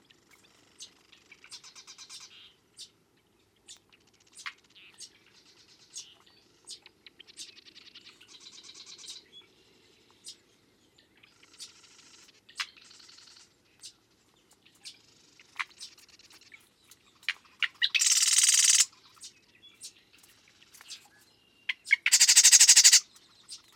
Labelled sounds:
Marsh Wren (Cistothorus palustris)
- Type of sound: song